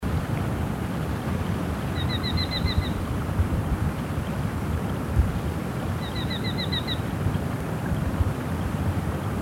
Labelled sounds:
Paramo Tapaculo (Scytalopus opacus)
- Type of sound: call
- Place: Azuay: upper Gualaceo-Limón road, Ecuador
- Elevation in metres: 3400
- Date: 1987-06-17
- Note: Azuay province. Tape ref. 1987 VIIB 434-445